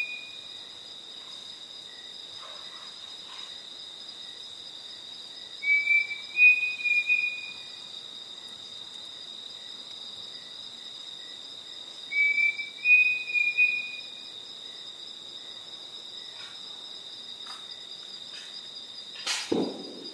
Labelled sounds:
Pavonine Cuckoo (Dromococcyx pavoninus)
- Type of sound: song